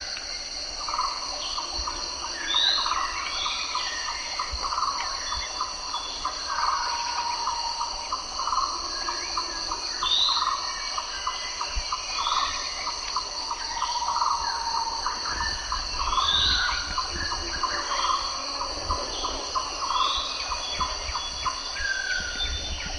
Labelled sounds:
Yellow-crowned Barbet (Psilopogon henricii)
- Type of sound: song
- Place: Taman Negara, Sungai Relau, Merapoh, Pahang, Malaysia
- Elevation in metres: 180
- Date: 2014-08-02 10:00